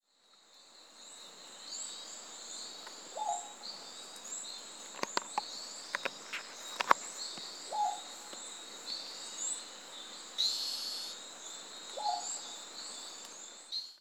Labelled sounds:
Rufous-headed Ground Roller (Atelornis crossleyi)
- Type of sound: call
- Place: Toamasina Province; Andasibe-Mantadia National Park, Mantadia, Madagascar
- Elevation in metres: 950
- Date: 2012-12-21 08:30